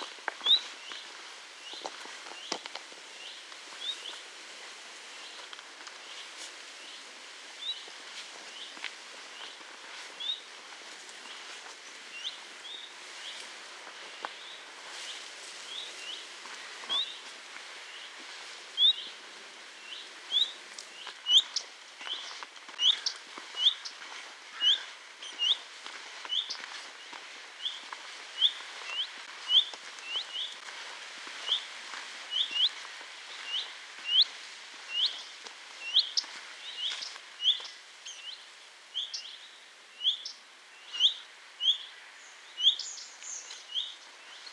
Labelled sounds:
Common Redstart (Phoenicurus phoenicurus)